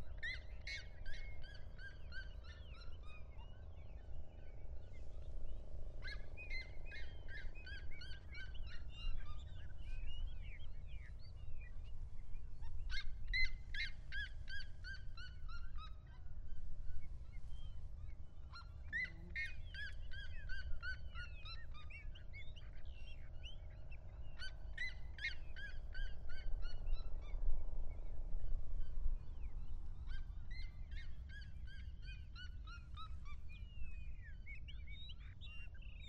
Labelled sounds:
Red-legged Seriema (Cariama cristata)
- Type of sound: call